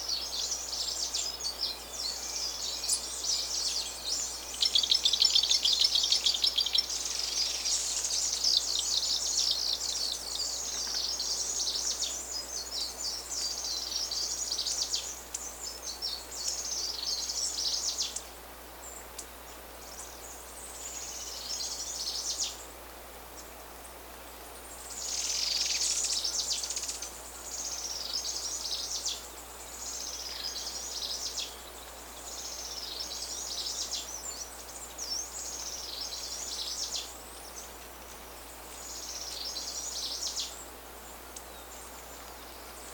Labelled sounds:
Citrine Warbler (Myiothlypis luteoviridis)
- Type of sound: song